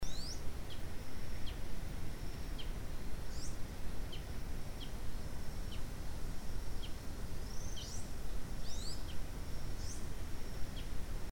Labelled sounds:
Brazilian Tanager (Ramphocelus bresilia)
- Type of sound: call
- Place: Praia do Felix, Ubatuba, Sao Paulo, Brazil
- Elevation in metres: 2
- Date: 2004-02-16 05:27